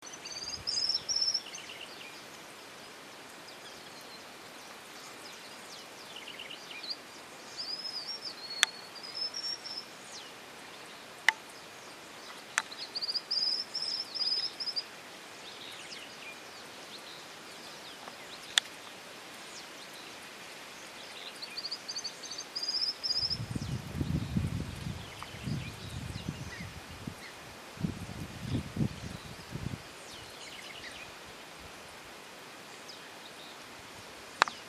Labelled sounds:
White-naped Xenopsaris (Xenopsaris albinucha)
- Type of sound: song
- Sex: male
- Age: adult
- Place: Araçuaí, Minas Gerais, Brazil
- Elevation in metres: 340
- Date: 2012-12-28 08:00